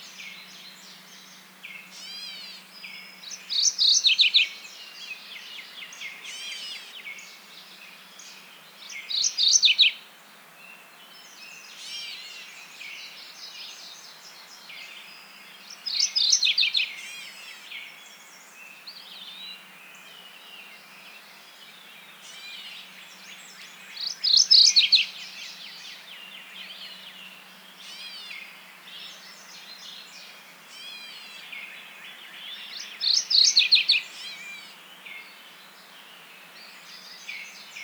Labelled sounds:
Mourning Warbler (Geothlypis philadelphia)